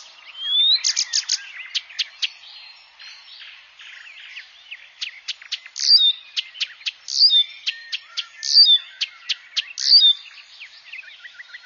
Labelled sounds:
Blyth's Reed Warbler (Acrocephalus dumetorum)